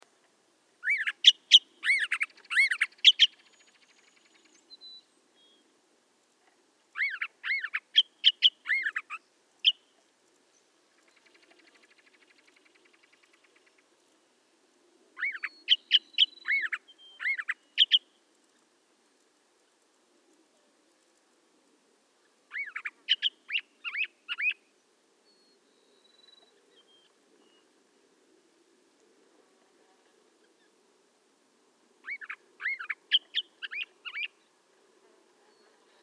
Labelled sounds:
Curve-billed Thrasher (Toxostoma curvirostre)
- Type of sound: song
- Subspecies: palmeri
- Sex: male
- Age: adult
- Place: Bonita, Graham County, Arizona, United States
- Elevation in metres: 1300
- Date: 2020-08-03 10:11
- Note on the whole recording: in response to playback; singing from high in a 3 m mesquite; different area from the calling bird recorded on this date; subsp. ID on the basis of that calling bird